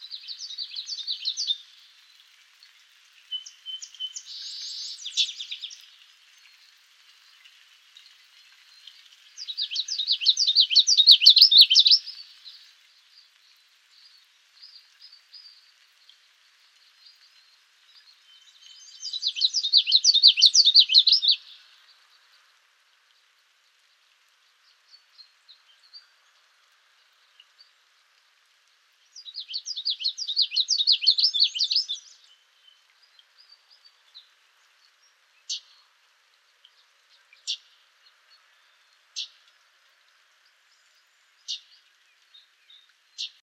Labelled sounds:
Common Yellowthroat (Geothlypis trichas)